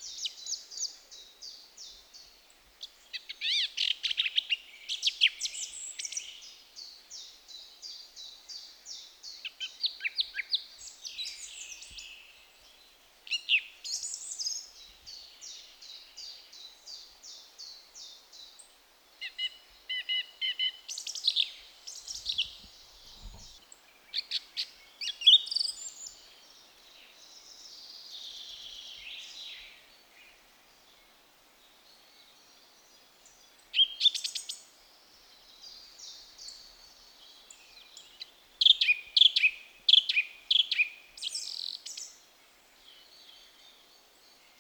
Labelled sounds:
Song Thrush (Turdus philomelos)
- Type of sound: song